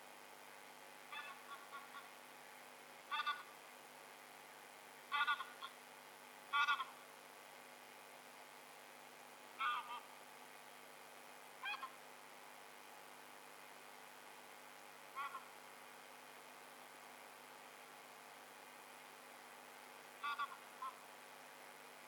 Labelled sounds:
Greylag Goose (Anser anser)
- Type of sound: nocturnal flight call
- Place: Coulaines, Sarthe, Pays de la Loire, France
- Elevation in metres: 50
- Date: 2021-07-09 00:00